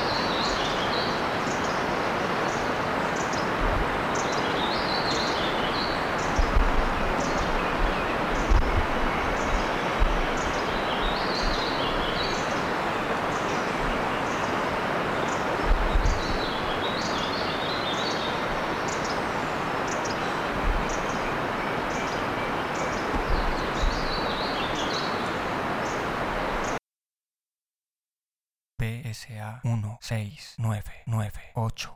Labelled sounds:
Lesser Violetear (Colibri cyanotus)
- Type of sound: song